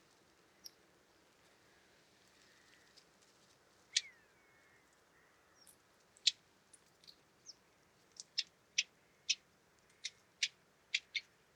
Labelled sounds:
Sedge Warbler (Acrocephalus schoenobaenus)